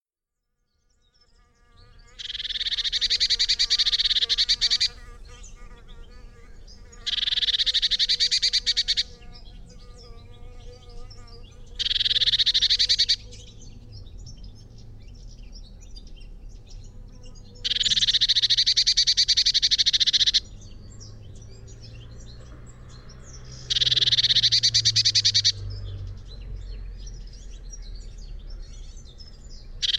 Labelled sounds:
Eurasian Blue Tit (Cyanistes caeruleus)
- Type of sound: alarm call
- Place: El Garraf (near Sitges), Barcelona, Catalunya, Spain
- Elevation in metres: 340
- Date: 2020-01-31 17:00